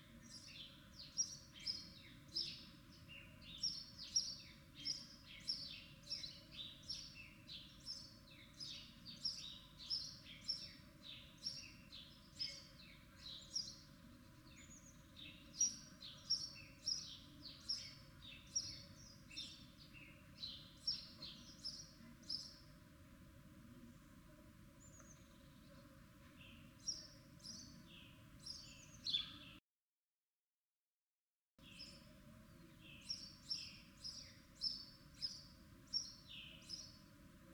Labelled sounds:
House Sparrow (Passer domesticus)